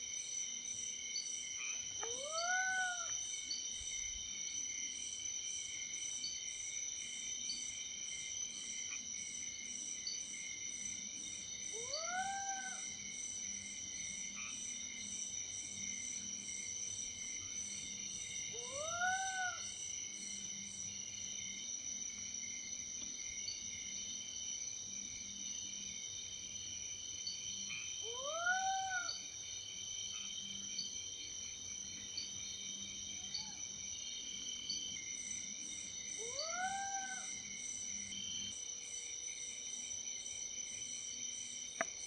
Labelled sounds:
Mottled Owl (Strix virgata)
- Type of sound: call
- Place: Caraguatatuba, Caraguatatuba, State of São Paulo, Brazil
- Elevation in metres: 600
- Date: 2017-06-01 19:00